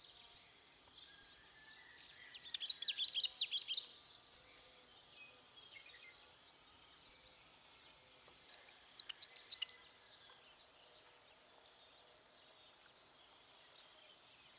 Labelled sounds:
California Towhee (Melozone crissalis)
- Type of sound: song